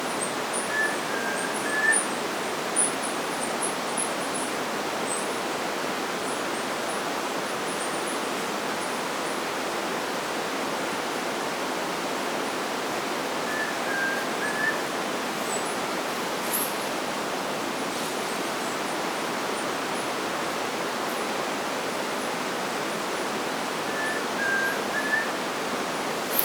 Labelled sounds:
Chestnut-crowned Antpitta (Grallaria ruficapilla)
- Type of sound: call
- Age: adult
- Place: Guango Lodge, Napo, Ecuador
- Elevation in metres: 2700
- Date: 2022-02-11 12:30